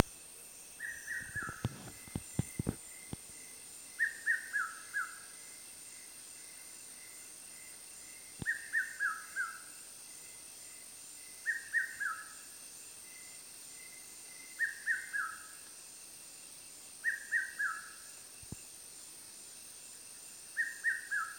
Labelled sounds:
Red-chested Cuckoo (Cuculus solitarius)
- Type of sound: song
- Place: Atewa Forest, Ghana
- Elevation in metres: 600
- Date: 2021-10-29 10:30